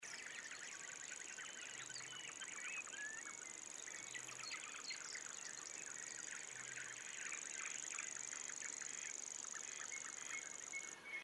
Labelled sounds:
Common Grasshopper Warbler (Locustella naevia)
- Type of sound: song
- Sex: male
- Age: adult
- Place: Barwik, Biebrza NP, Gmina Trzcianne (near Budy), moniecki, podlaskie, Poland
- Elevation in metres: 100
- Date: 2021-05-17 19:00